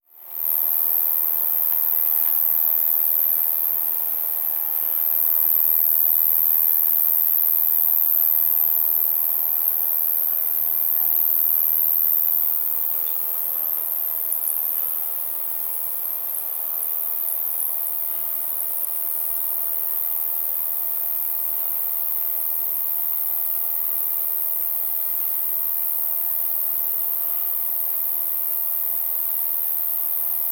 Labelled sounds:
Large Conehead (Ruspolia nitidula)
- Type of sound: calling song
- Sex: male
- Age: adult
- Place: Cordes-sur-Ciel, Tarn, Occitanie, France
- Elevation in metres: 220
- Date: 2022-10-22 20:10
- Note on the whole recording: High-pass filtered. fr-2le + pro mini parabolic + pluggy em272